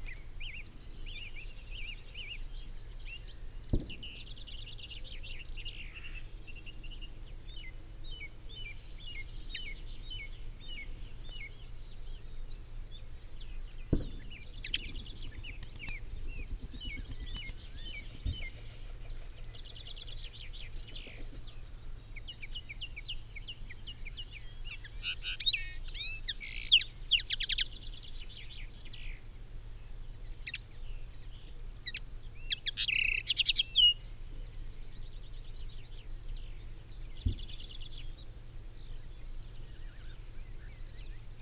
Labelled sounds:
Common Linnet (Linaria cannabina)